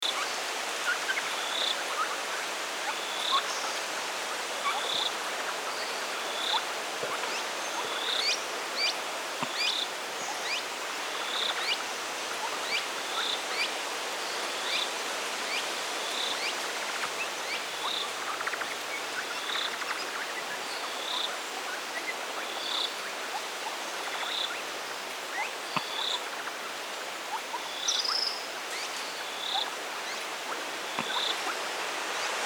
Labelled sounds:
Grey-headed Chachalaca (Ortalis cinereiceps)
- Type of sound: call
- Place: Carara NP Loop trail, Costa Rica
- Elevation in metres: 90
- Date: 2016-11-21 06:32